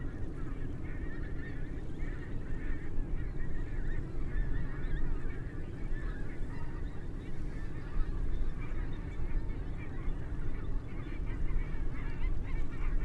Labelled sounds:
Pink-footed Goose (Anser brachyrhynchus)